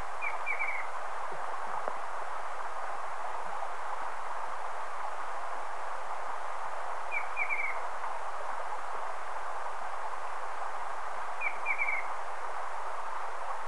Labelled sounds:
Equatorial Antpitta (Grallaria saturata)
- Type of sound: song